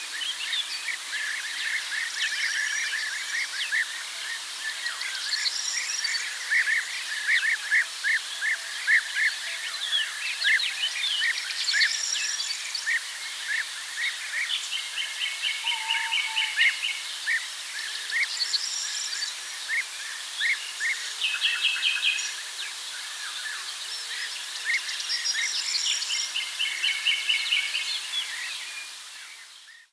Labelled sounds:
European Bee-eater (Merops apiaster)
- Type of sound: flight call